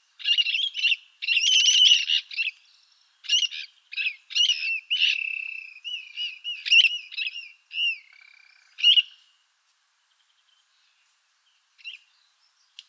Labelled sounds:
Dusky-capped Flycatcher (Myiarchus tuberculifer)